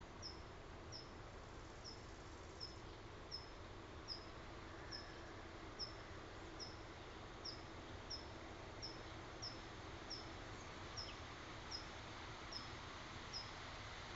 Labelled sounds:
Tree Pipit (Anthus trivialis)
- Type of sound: alarm call
- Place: Cheboksary, gorod Cheboksary, Chuvashia, Russian Federation
- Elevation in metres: 90
- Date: 2013-08-04 09:00